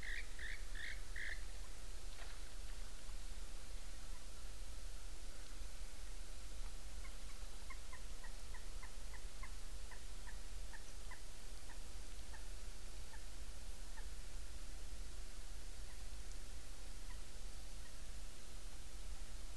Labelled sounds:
Common Moorhen (Gallinula chloropus)
- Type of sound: call